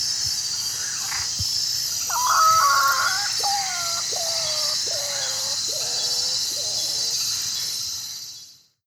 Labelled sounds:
Common Potoo (Nyctibius griseus)
- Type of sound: song
- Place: Reserva Natural Palmarí, Rio Javarí, AM, Brazil
- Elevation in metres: 80
- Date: 2018-09-26 18:30